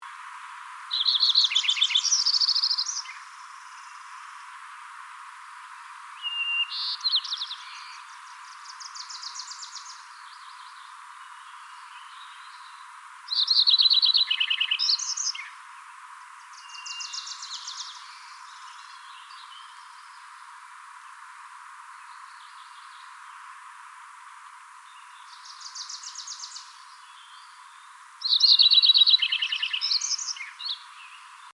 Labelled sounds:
Lincoln's Sparrow (Melospiza lincolnii)
- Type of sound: song
- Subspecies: alticola
- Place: Toiyabe National Forest (near Markleeville), Alpine, California, United States
- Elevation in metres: 2500
- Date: 2013-06-23 07:00